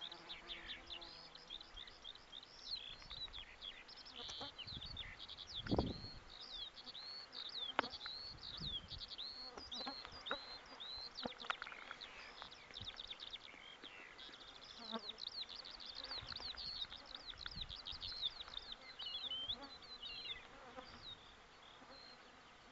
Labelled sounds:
Eurasian Skylark (Alauda arvensis)
- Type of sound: song